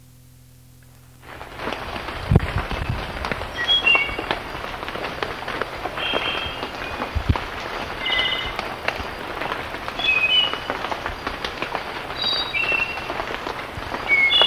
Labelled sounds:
Speckled Nightingale-Thrush (Catharus maculatus)
- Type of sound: song
- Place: Sumaco, trail to Camp 1, Provincia de Napo, Ecuador
- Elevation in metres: 1600
- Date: 2004-04-10 04:00